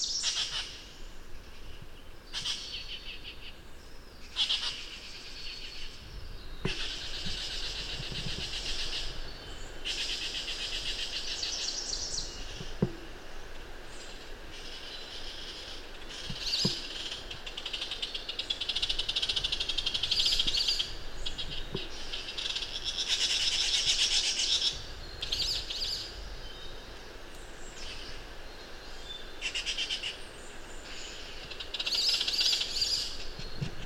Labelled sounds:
Grey-barred Wren (Campylorhynchus megalopterus)
- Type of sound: call